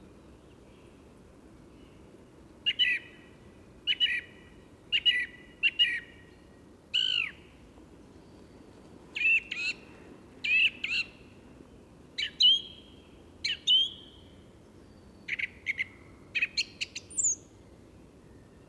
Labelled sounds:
Song Thrush (Turdus philomelos)
- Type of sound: song